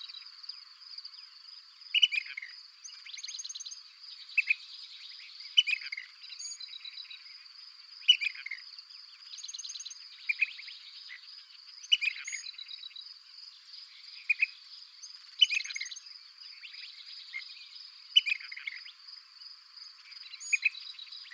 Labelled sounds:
Ash-throated Flycatcher (Myiarchus cinerascens)
- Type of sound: dawn song